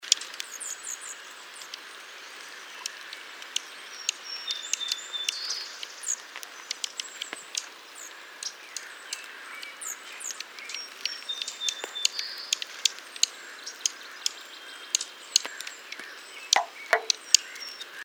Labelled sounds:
Dark-eyed Junco (Junco hyemalis)
- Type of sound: call
- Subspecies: oreganus
- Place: Stewart, British Columbia, Canada
- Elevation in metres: 20
- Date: 2014-06-23 09:02